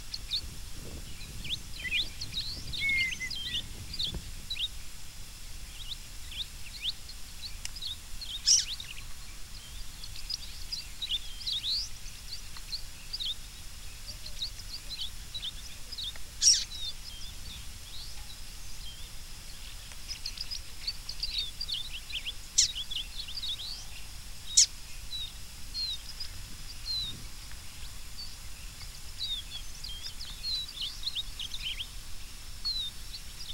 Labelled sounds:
Double-collared Seedeater (Sporophila caerulescens)
- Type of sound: call
- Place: Serra da Canastra, Minas Gerais, Brazil
- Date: 2004-08-03 07:30
- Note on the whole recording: ID certainty 90%. (Archiv. tape 329 side B track 33 seq. A)